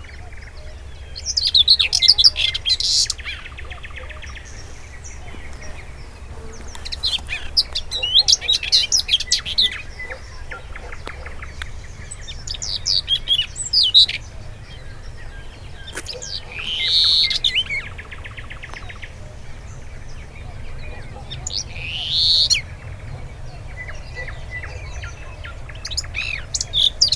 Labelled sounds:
Common Whitethroat (Curruca communis)
- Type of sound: song